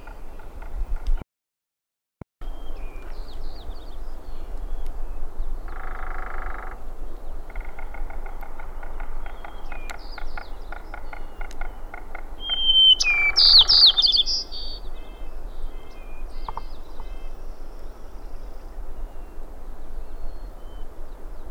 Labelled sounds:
White-crowned Sparrow (Zonotrichia leucophrys)
- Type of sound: song